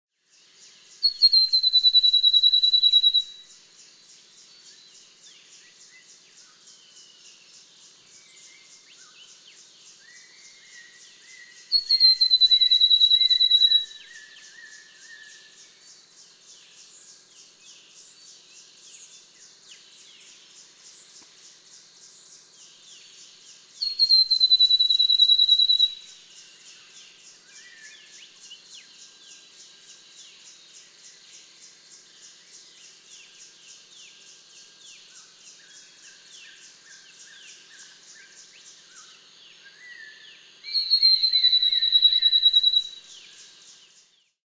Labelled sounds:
Grey-throated Babbler (Stachyris nigriceps)
- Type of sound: song
- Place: Area around Rafflesia Centre, Crocker Range, Sabah, Borneo, Malaysia
- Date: 2017-02-02 06:30